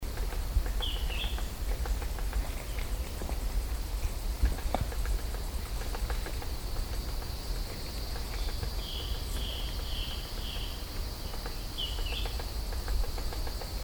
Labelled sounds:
Ferruginous Antbird (Drymophila ferruginea)
- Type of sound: song
- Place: Parque Nacional Itatiaia (Hotel Simon), Rio de Janeiro, Brazil
- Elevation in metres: 1080
- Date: 2004-02-19